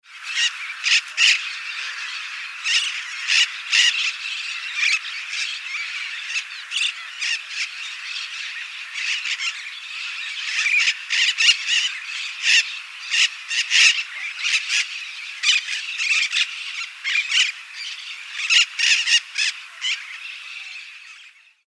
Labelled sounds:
Slender-billed Parakeet (Enicognathus leptorhynchus)
- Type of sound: song
- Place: Lago Puyehue, X Region, Chile
- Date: 1999-11-10